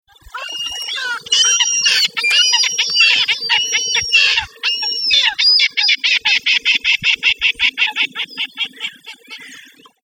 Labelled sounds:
Common Gull (Larus canus)
- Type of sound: long call
- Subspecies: canus
- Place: Wanstead Flats, London, United Kingdom
- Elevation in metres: 8
- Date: 2010-02-14 08:00
- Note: 2 birds calling, one of them a 1st winter